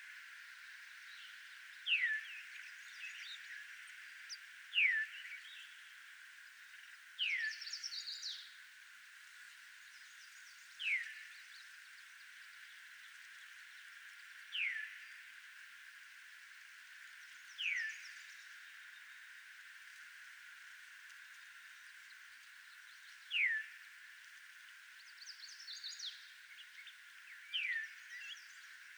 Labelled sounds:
Veery (Catharus fuscescens)
- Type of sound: call